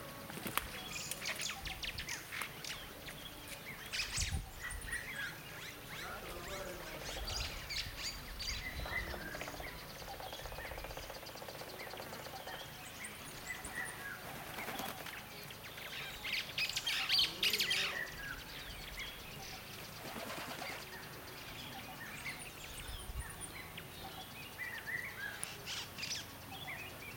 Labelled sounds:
Rüppell's Starling (Lamprotornis purpuroptera)
- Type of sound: call
- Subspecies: purpuroptera
- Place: Lake Baringo, Kenya
- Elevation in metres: 970
- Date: 2023-04-09 16:00